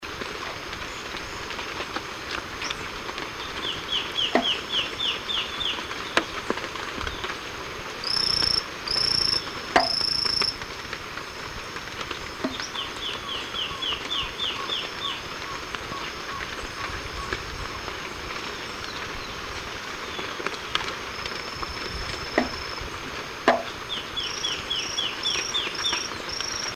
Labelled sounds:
Stub-tailed Antbird (Sipia berlepschi)
- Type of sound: song
- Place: Esmeraldas: 18.5 road km NNW Alto Tambo, Ecuador
- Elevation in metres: 450
- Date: 1992-02-16